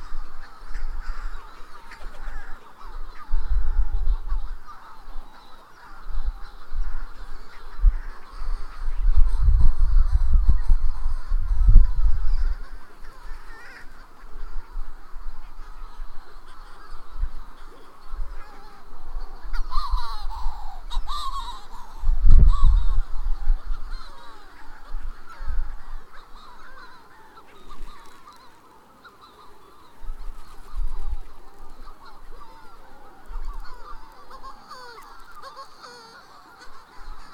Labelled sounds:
Manx Shearwater (Puffinus puffinus)